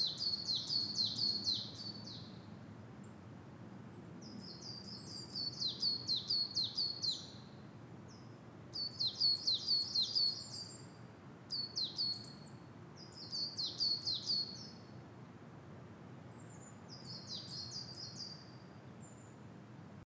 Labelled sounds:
Coal Tit (Periparus ater)
- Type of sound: song